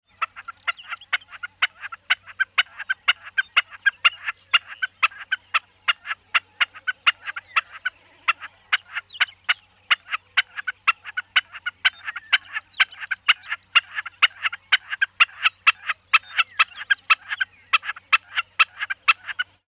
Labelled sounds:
Common Snipe (Gallinago gallinago)
- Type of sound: call
- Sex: male
- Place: The Biebrza National Park, Poland
- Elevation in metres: 110
- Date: 2020-05-20 05:10